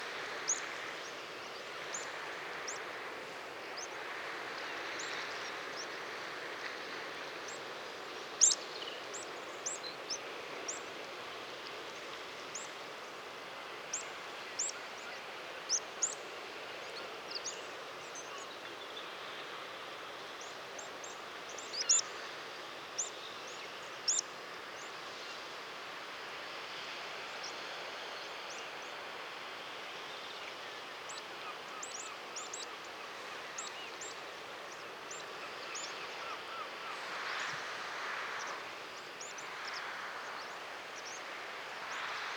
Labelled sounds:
European Rock Pipit (Anthus petrosus)
- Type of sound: call, flight call, various calls in flight
- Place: Île-de-Sein, Finistère, Bretagne, France
- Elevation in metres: 0
- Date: 2019-10-12 09:00